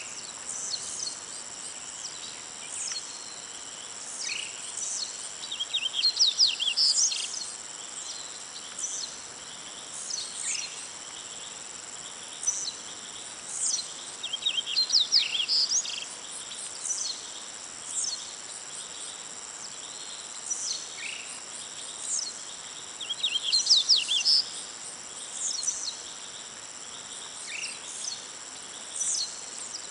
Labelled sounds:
Yellow-bellied Seedeater (Sporophila nigricollis)
- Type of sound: song